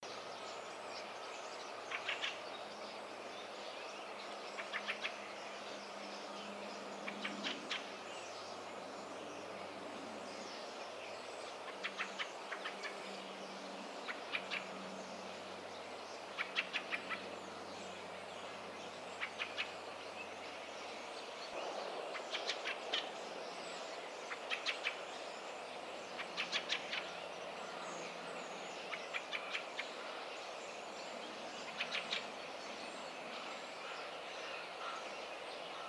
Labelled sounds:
Fieldfare (Turdus pilaris)
- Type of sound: call
- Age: adult
- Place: Lexmond, Vijfheerenlanden, Zuid-Holland, Netherlands
- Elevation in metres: 0
- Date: 2020-02-21 09:30
- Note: Single bird calling from the top of a tree